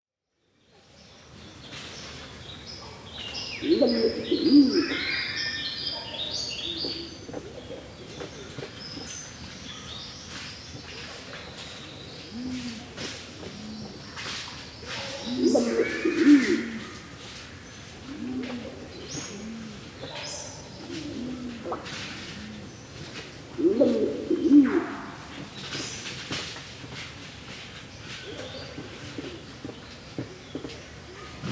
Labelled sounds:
Wompoo Fruit Dove (Ptilinopus magnificus)
- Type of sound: song
- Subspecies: keri
- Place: Wooroonooran, Tablelands Regional, Queensland, Australia
- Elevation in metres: 750
- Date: 2018-08-25 08:00